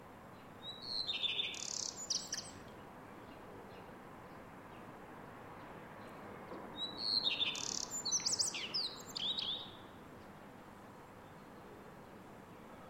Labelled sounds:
Common Redstart (Phoenicurus phoenicurus)
- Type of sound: mimicry/imitation, song
- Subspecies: phoenicurus
- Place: Montpellier, Hérault, Languedoc-Roussillon, France
- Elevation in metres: 50
- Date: 2019-04-28 08:00
- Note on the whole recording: Nice long phrase starting at 00:27 with mimicries of local common species (Common Nightingale, European Serin, Common Chaffinch...). Urban environment, same bird as in XC469231